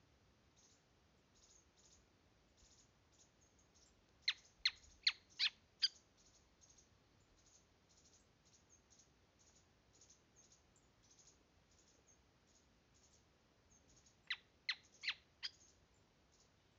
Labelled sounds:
Canebrake Groundcreeper (Clibanornis dendrocolaptoides)